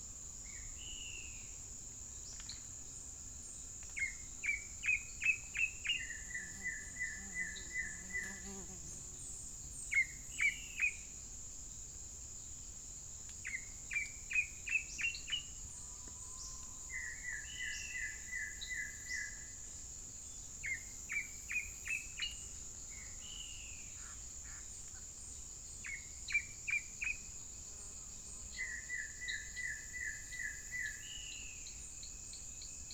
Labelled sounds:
Black Antbird (Cercomacroides serva)
- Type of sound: song